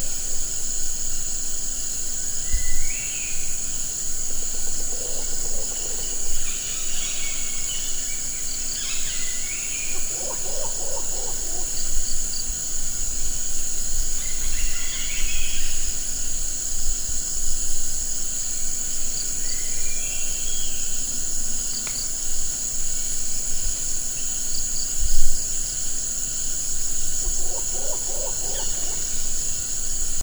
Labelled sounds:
Green Imperial Pigeon (Ducula aenea)
- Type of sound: song